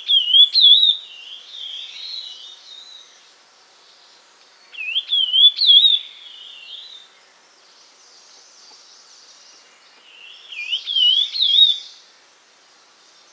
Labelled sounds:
Bar-throated Minla (Actinodura strigula)
- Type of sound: song